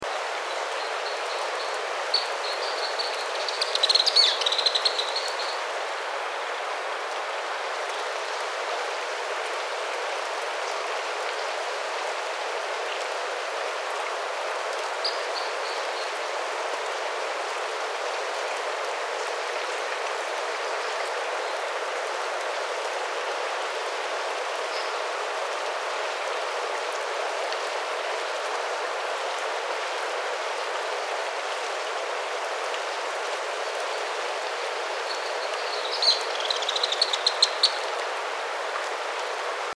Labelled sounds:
American Black Swift (Cypseloides niger)
- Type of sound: call, song
- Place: Andrews Glacier Cave, Rocky Mountain NP, Larimer Co., Colorado, United States
- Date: 2007-08-30 05:55
- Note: song/call from birds flying around the mouth of the cave in the pre-dawn